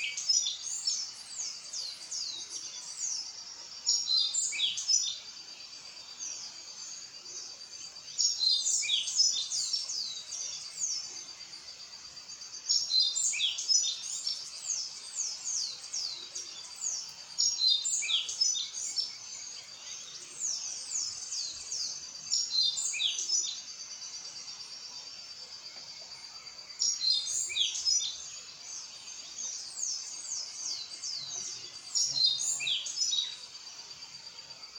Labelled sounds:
Orange-billed Nightingale-Thrush (Catharus aurantiirostris)
- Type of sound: song